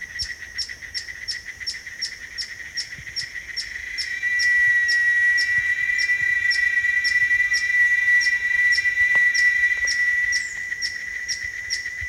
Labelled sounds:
Black-throated Mango (Anthracothorax nigricollis)
- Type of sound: song